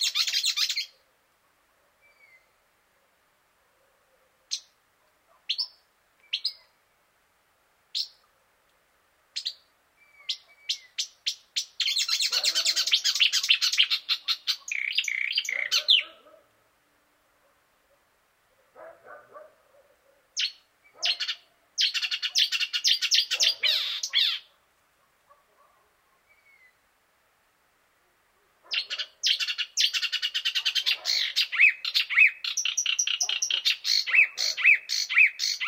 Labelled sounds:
Marsh Warbler (Acrocephalus palustris)
- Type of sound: song